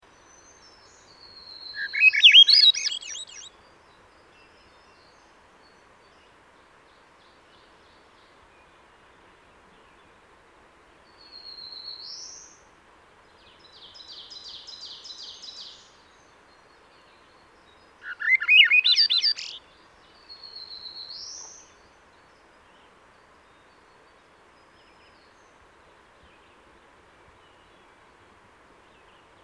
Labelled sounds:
Swainson's Thrush (Catharus ustulatus)
- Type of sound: song
- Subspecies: swainsoni
- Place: United States Hubbard Brook Experimental Forest, Grafton Co., New Hampshire, United States
- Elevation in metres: 850
- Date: 2010-05-21 06:00